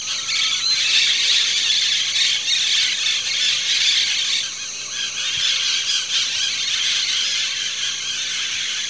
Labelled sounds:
Green Parakeet (Psittacara holochlorus)
- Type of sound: call
- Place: Hotel Talinul grounds, San Luis Potosí, Mexico
- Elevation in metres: 100
- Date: 2000-06-08 07:00
- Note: ID certainty 100%. (Archiv. tape 105 side A track 22 seq. B)